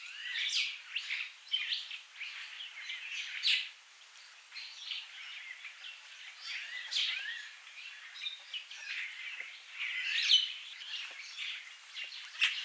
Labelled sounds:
Bronze-tailed Starling (Lamprotornis chalcurus)